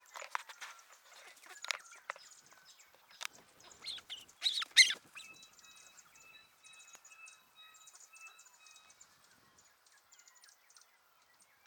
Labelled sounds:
Weka (Gallirallus australis)
- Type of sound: alarm call
- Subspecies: scotti
- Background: Tui (Prosthemadera novaeseelandiae)
- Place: Paraparaumu, Kapiti Coast District, Wellington, New Zealand
- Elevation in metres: 240
- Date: 2015-02-26 14:00